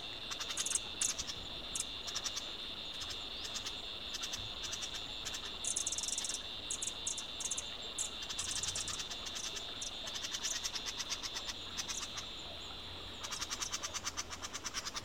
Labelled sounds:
Yellow-throated Scrubwren (Neosericornis citreogularis)